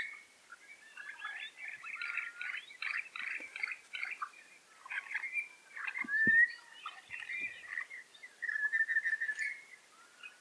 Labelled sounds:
Spiny-cheeked Honeyeater (Acanthagenys rufogularis)